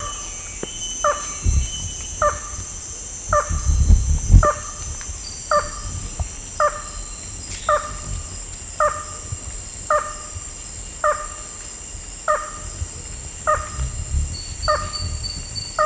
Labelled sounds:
Cryptic Forest Falcon (Micrastur mintoni)
- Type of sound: song
- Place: Noel Kempff Mercado National Park, Los Fierros, Bolivia
- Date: 2002-10-28 05:10
- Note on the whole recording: Distance to mike: 35 m. long series of songs, 2 secs cut out in between song change, 4 out of total of 5 mins recorded. Habitat: Evergreen lowland forest, Terra firme forest. Ref: NKM01B001